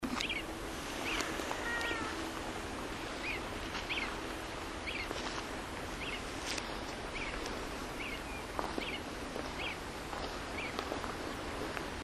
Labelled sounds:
Common Murre (Uria aalge)
- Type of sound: call
- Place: East Sooke Park, Vancouver Island, BC, Canada
- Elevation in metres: 10
- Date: 2011-10-01 10:00